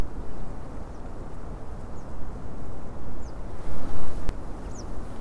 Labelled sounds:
Western Yellow Wagtail (Motacilla flava)
- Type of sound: flight call
- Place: Carolles, Manche, Normandie, France
- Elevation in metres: 40
- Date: 2020-10-26 10:00